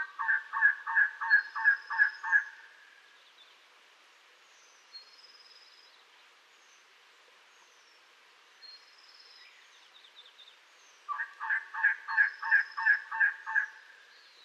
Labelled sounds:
Elegant Trogon (Trogon elegans)